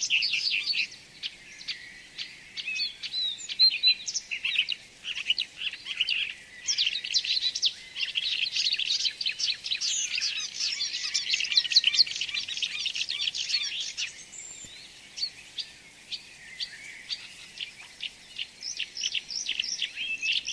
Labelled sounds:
Marsh Warbler (Acrocephalus palustris)